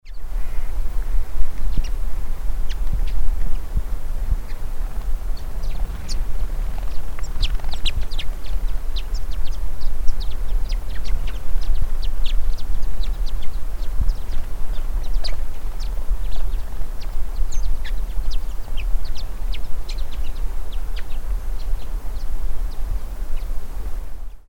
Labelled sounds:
Plumbeous Sierra Finch (Geospizopsis unicolor)
- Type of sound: call
- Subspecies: inca
- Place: Layamani area, Japumayo Valley, Cusco, Peru
- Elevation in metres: 3900
- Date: 2009-06-15 9:25
- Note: Flock of about 30, mostly female-plumaged